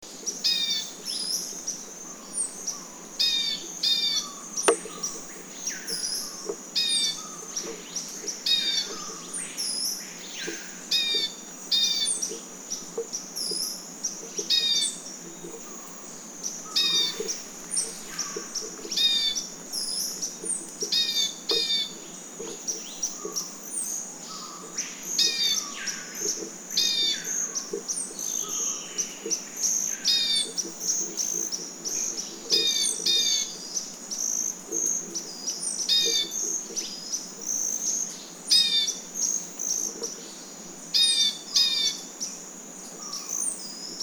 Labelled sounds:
Orange-bellied Euphonia (Euphonia xanthogaster)
- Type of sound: call
- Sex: male
- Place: Belmonte, Bahia, Brazil
- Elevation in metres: 20
- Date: 2015-08-20 06:30
- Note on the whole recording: FCF01478 - Fonoteca Casa da Floresta